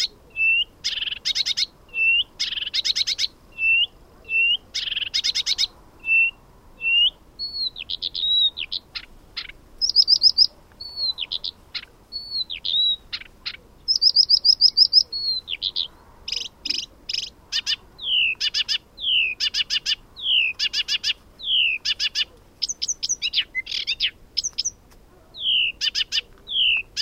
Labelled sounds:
Blyth's Reed Warbler (Acrocephalus dumetorum)
- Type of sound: song